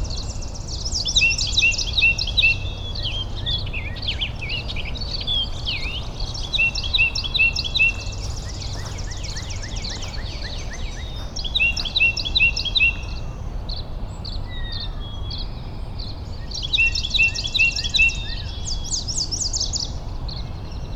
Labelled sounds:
Carolina Wren (Thryothorus ludovicianus)
- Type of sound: song